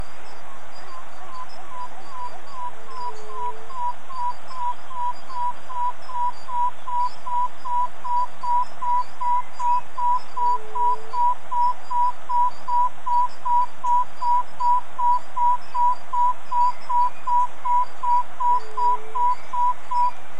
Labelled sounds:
Spotted Bamboowren (Psilorhamphus guttatus)
- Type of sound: song
- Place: Salete, Santa Catarina, Brazil
- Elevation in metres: 500
- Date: 2010-12-06 17:12